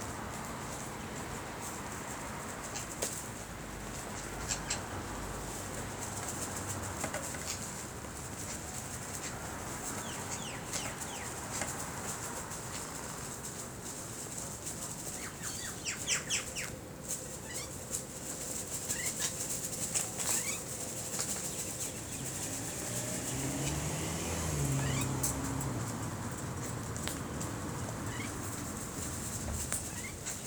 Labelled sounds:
Common Myna (Acridotheres tristis)
- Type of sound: song